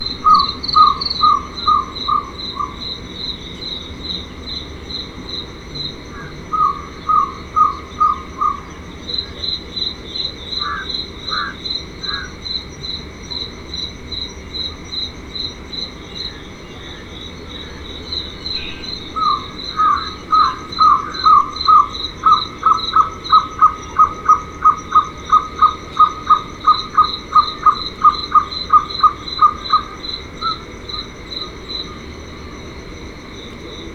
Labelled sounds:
Jungle Owlet (Glaucidium radiatum)
- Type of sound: call
- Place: Bardez (near Penha de França), North Goa, Goa, India
- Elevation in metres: 40
- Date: 2016-11-27 07:30